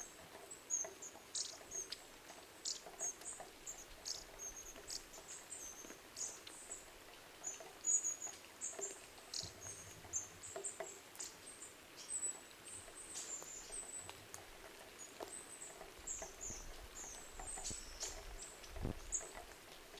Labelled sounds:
Long-tailed Tit (Aegithalos caudatus)
- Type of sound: call (before chinging place)